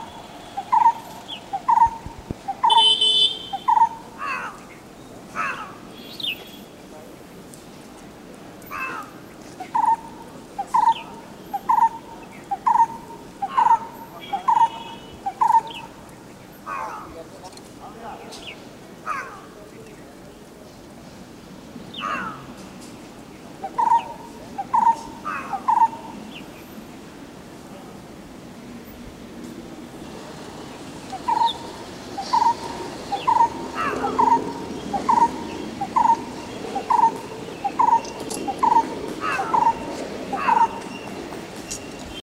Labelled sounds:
Brown-headed Barbet (Psilopogon zeylanicus)
- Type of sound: Song